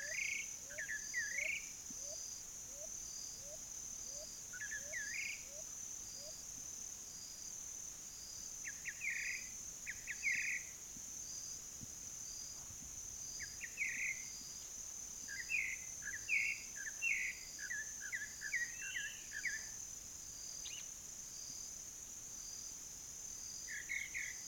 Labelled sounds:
Tropical Mockingbird (Mimus gilvus)
- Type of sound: song